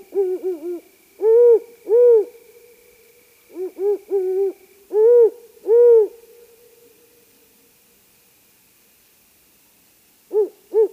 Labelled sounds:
Great Horned Owl (Bubo virginianus)